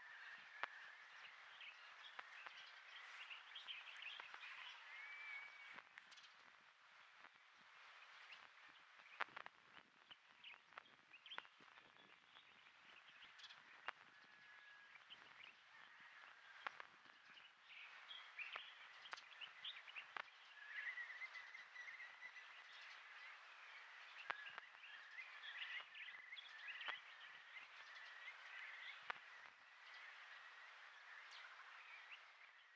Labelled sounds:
Eurasian Whimbrel (Numenius phaeopus)
- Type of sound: flight call